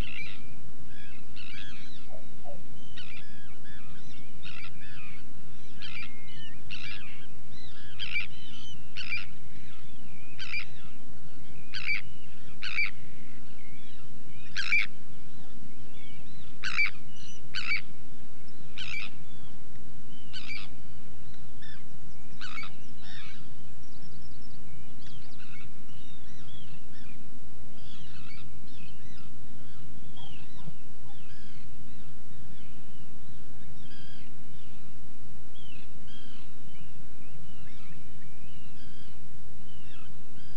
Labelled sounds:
Sandwich Tern (Thalasseus sandvicensis)
- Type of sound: flight call